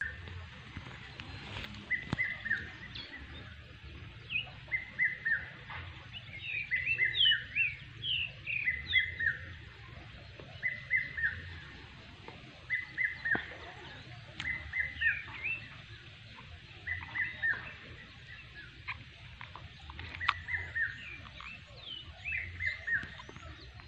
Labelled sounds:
Red-chested Cuckoo (Cuculus solitarius)
- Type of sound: song
- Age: adult
- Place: Mandegee farm, oloitoktok, Kenya
- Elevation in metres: 1500
- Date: 2021-01-21 18:37
- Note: an abyssinian thrush heard in the recording